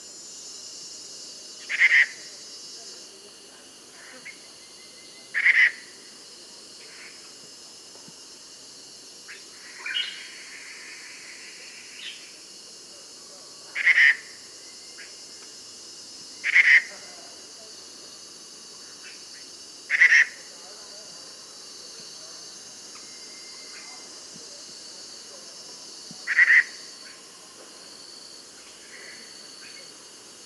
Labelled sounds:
Grey Treepie (Dendrocitta formosae)
- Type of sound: call
- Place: Huben, Taiwan
- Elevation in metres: 240
- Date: 2020-05-31 06:00